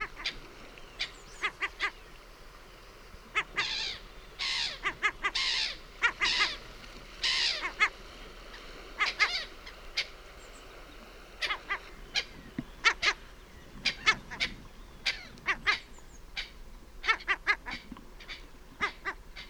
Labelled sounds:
European Herring Gull (Larus argentatus)
- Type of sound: alarm call
- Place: Sönnerstgrundet, Umeå, Västerbottens län, Sweden
- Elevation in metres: 0
- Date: 2018-07-09 06:00